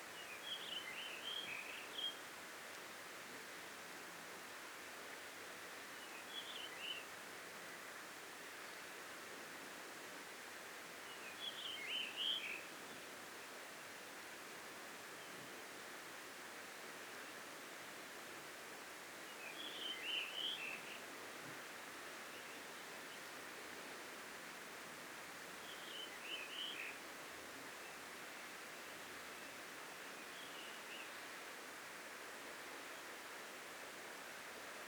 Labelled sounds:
Blue Rock Thrush (Monticola solitarius)
- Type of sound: nocturnal flight call, song
- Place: Cap Leucate, Leucate, Langeudoc-Rousillon, France
- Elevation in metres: 40
- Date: 2018-04-01 02:00